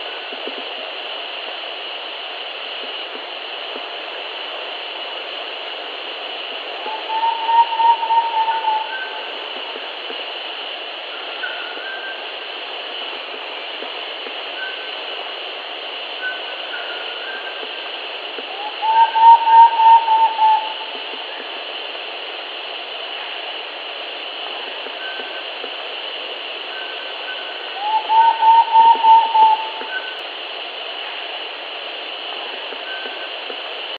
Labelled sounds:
Thrush-like Antpitta (Myrmothera campanisona)
- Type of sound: song